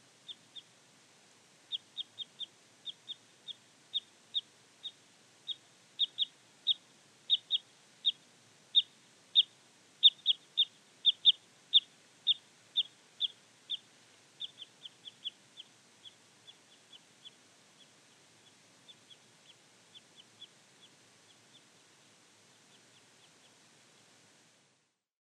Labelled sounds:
Parrot Crossbill (Loxia pytyopsittacus)
- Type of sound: flight call